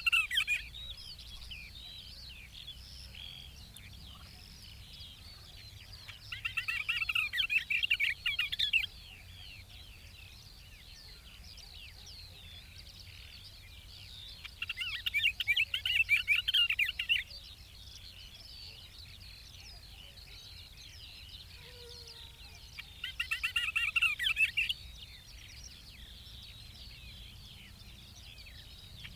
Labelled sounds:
Booted Warbler (Iduna caligata)
- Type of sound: song